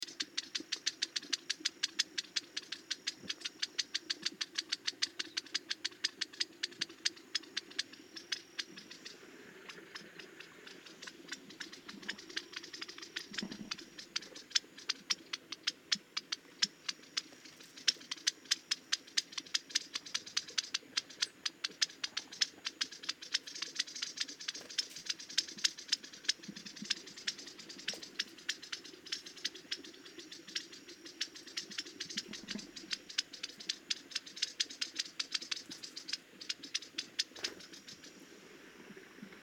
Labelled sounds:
Savi's Warbler (Locustella luscinioides)
- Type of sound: alarm call
- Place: Muntasar oasis, Oman
- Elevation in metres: 0
- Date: 2010-01-29 07:30
- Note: Bird clearly seen, incl. long undertail coverts. Rare bird, more or less 10th Omani record